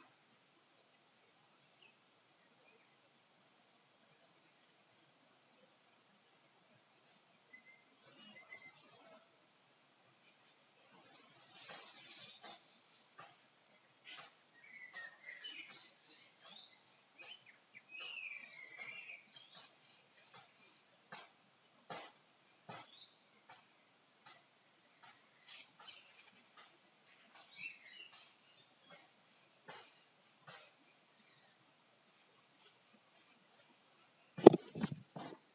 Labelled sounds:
Black Drongo (Dicrurus macrocercus)
- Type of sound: subsong
- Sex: male
- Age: adult
- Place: Payyavoor, Kannur, Kerala, India
- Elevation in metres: 50
- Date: 2022-07-17 09:30